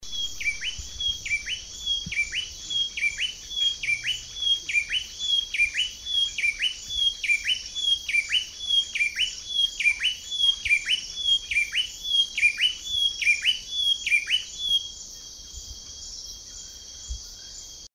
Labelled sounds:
White-headed Robin-Chat (Cossypha heinrichi)
- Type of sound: song
- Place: Kinjila, Angola
- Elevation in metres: 1100
- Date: 2019-10-04 11:30